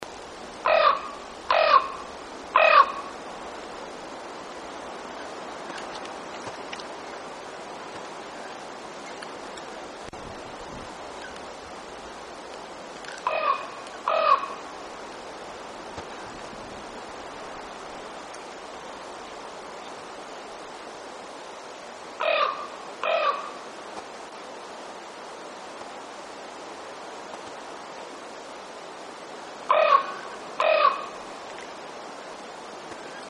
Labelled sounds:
Northern Raven (Corvus corax)
- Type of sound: call
- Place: Birch Creek, Alaska, United States
- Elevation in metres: 418
- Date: 2013-07-14 11:33
- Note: Lowland spruce forest with moss and shrub floor surrounded by scattered muskeg ponds